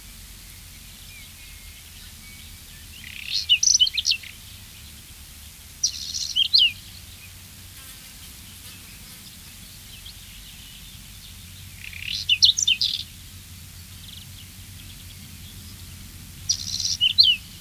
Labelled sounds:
Whinchat (Saxicola rubetra)
- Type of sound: song